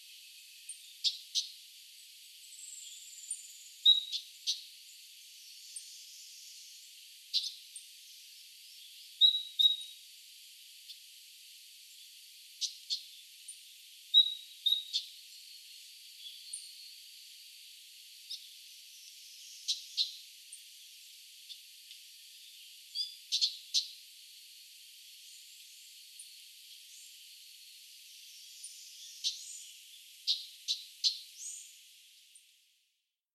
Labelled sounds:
Yellow-collared Chlorophonia (Chlorophonia flavirostris)
- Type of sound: call